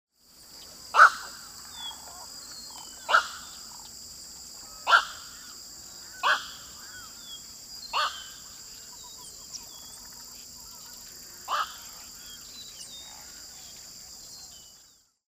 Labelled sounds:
Black-crowned Night Heron (Nycticorax nycticorax)
- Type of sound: flight call
- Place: T. M. Goodwin Waterfowl Management Area, Brevard County, Florida, United States
- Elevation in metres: 10
- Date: 2016-11-24 07:51
- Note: adult in flight, flew off as I walked by